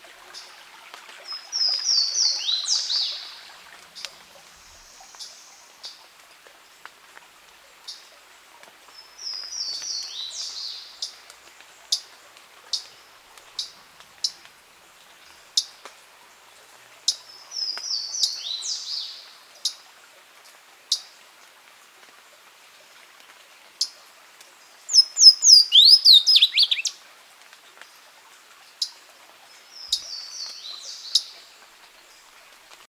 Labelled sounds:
Louisiana Waterthrush (Parkesia motacilla)